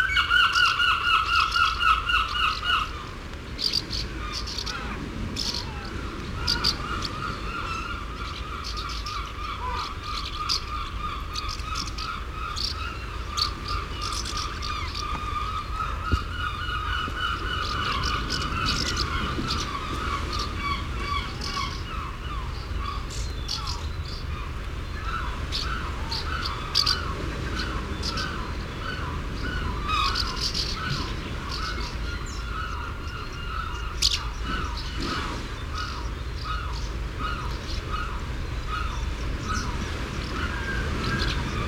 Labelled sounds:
Common House Martin (Delichon urbicum)